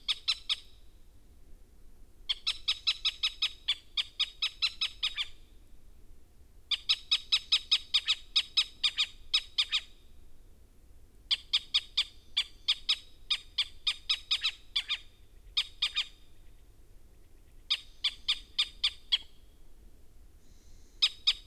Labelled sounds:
Little Owl (Athene noctua)
- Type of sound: call
- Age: juvenile
- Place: Ryedale District (near Helperthorpe), North Yorkshire, England, United Kingdom
- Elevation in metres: 70
- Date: 2017-07-03 22:25
- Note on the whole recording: Little owl calls ... two fledgling and adult ... not filtered ... parabolic ... background noise ... recorded close to nest site